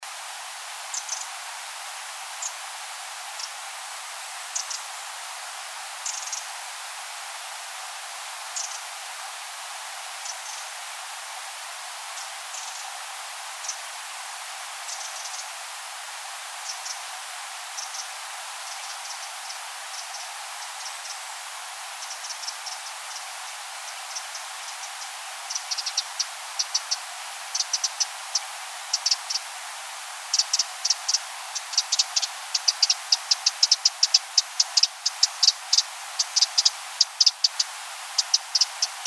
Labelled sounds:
Eurasian Wren (Troglodytes troglodytes)
- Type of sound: alarm call, call
- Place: Augsburg, Siebentischwald, (Maglaue), Germany
- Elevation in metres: 500
- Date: 2015-10-24 11:00
- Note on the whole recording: - in mixed forest -- sound was trapped